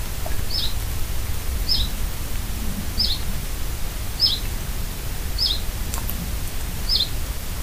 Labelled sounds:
Common Chiffchaff (Phylloscopus collybita)
- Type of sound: call
- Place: Tjolöholm, fågeltornet, Kungsbacka, Sweden
- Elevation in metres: 10
- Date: 2009-08-03 14:00
- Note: The bird was first reported as Greenish warbler, but an odd one. The recording clearly shows a chiffchaff, but still an odd one